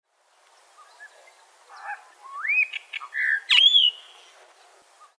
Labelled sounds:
Rüppell's Starling (Lamprotornis purpuroptera)
- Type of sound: call
- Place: East part of Queen Elizabeth National Park, Uganda
- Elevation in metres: 950
- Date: 2015-03-03 10:45